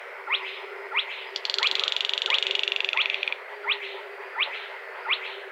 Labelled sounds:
Baillon's Crake (Zapornia pusilla)
- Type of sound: song
- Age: adult
- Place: lubelskie voivodeship, Poland
- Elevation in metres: 240
- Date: 2020-05-28 22:00